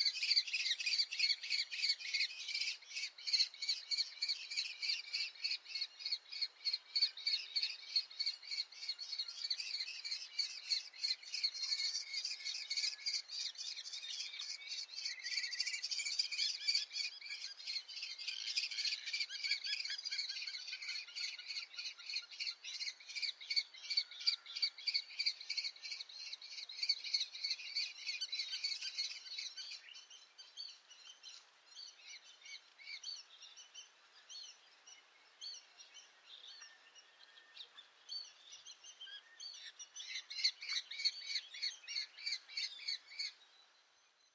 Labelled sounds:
Red-necked Falcon (Falco chicquera)
- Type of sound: begging call